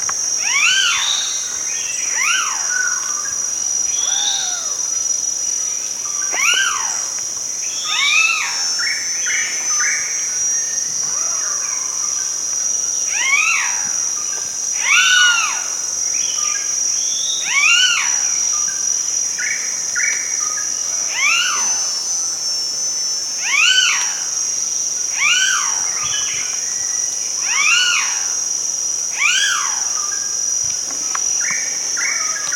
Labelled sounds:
Banded Broadbill (Eurylaimus javanicus)